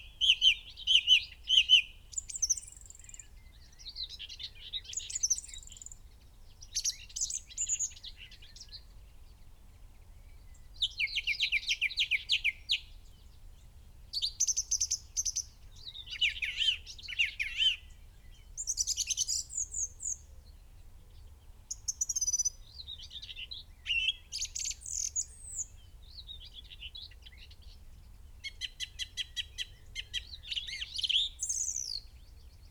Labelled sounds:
Song Thrush (Turdus philomelos)
- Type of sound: song